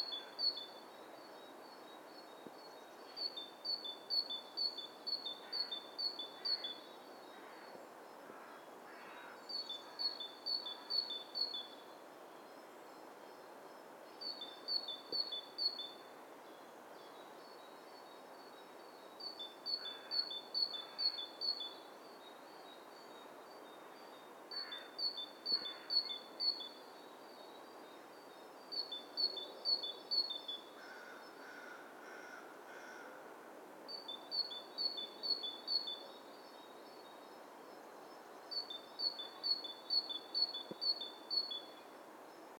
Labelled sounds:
Great Tit (Parus major)
- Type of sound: song